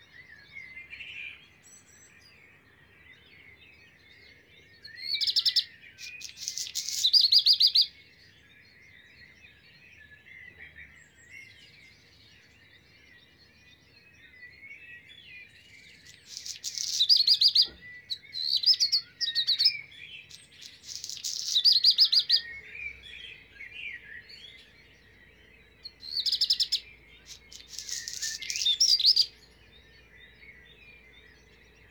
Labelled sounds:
Black Redstart (Phoenicurus ochruros)
- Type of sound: song